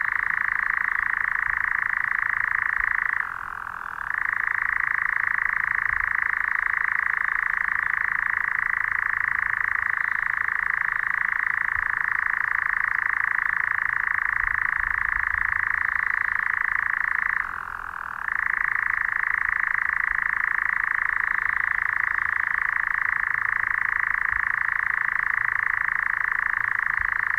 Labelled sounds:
European Nightjar (Caprimulgus europaeus)